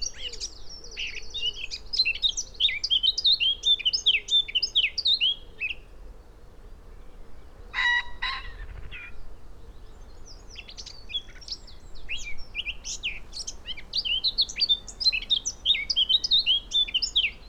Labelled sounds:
Eurasian Blackcap (Sylvia atricapilla)
- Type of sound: song